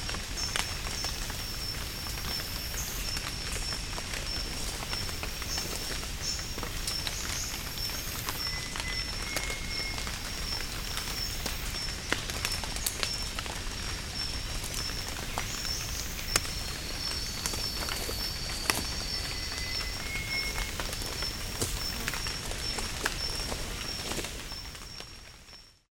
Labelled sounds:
Bornean Wren-Babbler (Ptilocichla leucogrammica)
- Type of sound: song